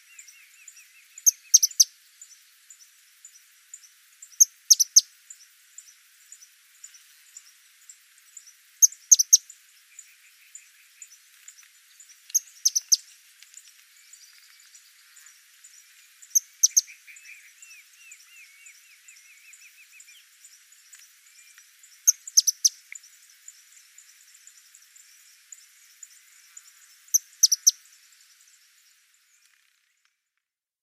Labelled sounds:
White-crested Tyrannulet (Serpophaga subcristata)
- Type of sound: call
- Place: Itatiaia National Park - Agulhas Negras road, Brazil
- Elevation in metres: 2100
- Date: 2016-09-18 12:30